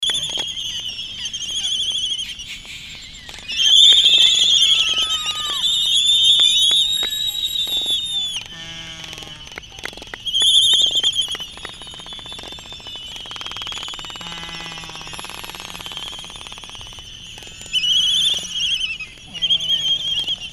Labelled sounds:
Laysan Albatross (Phoebastria immutabilis)
- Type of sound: Call, clappering bills, song
- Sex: female, male
- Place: Sand Island Midway Atoll, United States
- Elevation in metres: 10
- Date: 2012-03-14 19:10
- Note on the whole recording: Laysan albatross ... group dancing ... open mics either side of a furry covered table tennis bat ... just rocks ... at times